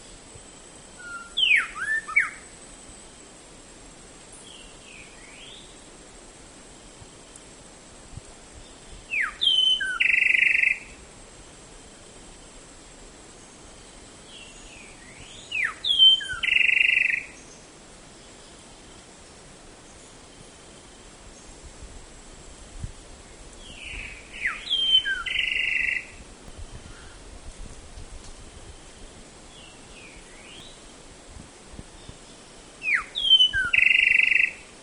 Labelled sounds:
Black-throated Wren (Pheugopedius atrogularis)
- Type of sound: song
- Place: Los Guatuzos, Refugio de Vida Silvestre, Nicaragua
- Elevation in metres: 30
- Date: 2012-08-12 12:30
- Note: Moving in a low second growth